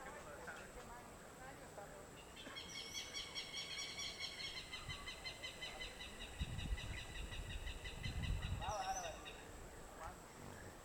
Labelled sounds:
Southern Lapwing (Vanellus chilensis)
- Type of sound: call
- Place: Colosó, Sucre, Colombia
- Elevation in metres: 130
- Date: 2017-02-15 17:00